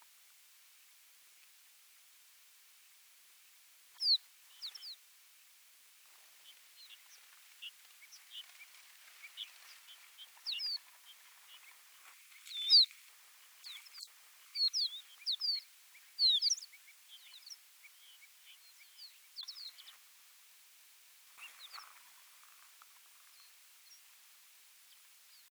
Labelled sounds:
Temminck's Lark (Eremophila bilopha)